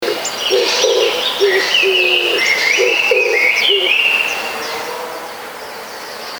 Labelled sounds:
Oriental Turtle Dove (Streptopelia orientalis)
- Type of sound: song
- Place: Dongzhai Nature Reserve, Henan Province, China
- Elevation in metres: 180
- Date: 2019-05-23 07:00